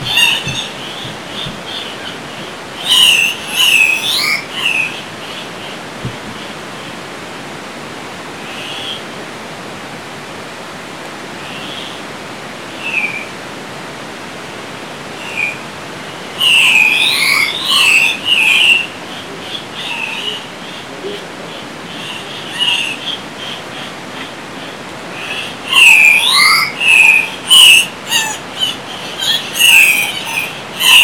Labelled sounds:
Andean Cock-of-the-rock (Rupicola peruvianus)
- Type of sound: song
- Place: Parque Natural Jardín de Rocas (near Jardín), Jardín, Antioquia, Colombia
- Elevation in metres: 1700
- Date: 2021-11-13 04:30